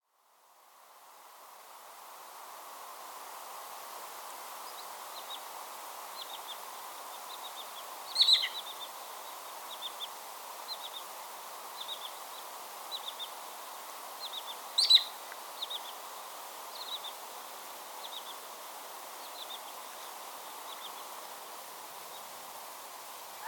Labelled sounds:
Wood Sandpiper (Tringa glareola)
- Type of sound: call, flight call
- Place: Hällögern; Västerbotten, Sweden
- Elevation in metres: 0
- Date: 2021-07-20 21:00
- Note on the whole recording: Passive recording with Audiomoth 1.2 ans Clippy Mic